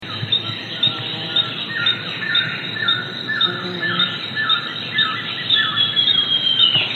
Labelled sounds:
Rufous-breasted Wood Quail (Odontophorus speciosus)
- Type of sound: song
- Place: Old rd Cochabamba - V. Tunari, Camp 4; Carrasco NP, Cochabamba, Bolivia
- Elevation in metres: 1000
- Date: 1996-09-02 6:39
- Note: Certainty: 99%. Not seen, but the species was present in this location